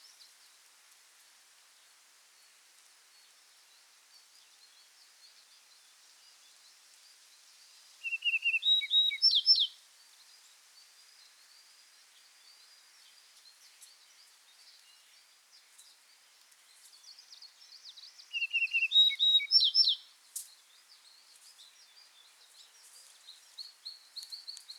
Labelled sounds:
Bluethroat (Luscinia svecica)
- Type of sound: song